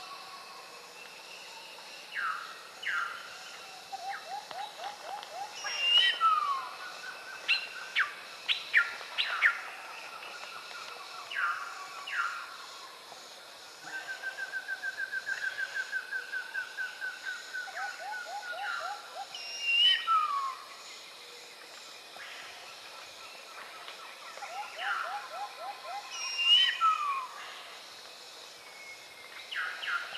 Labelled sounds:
Selva Cacique (Cacicus koepckeae)